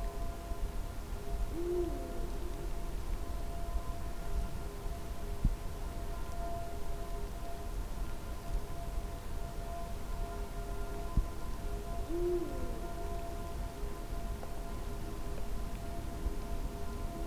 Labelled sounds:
Eurasian Eagle-Owl (Bubo bubo)
- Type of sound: song